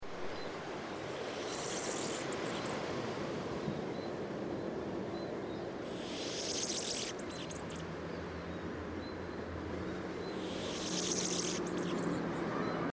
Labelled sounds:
Bananaquit (Coereba flaveola)
- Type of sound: song
- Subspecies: barbadensis
- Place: Durants, Barbados
- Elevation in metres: 0
- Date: 2019-08-30 08:00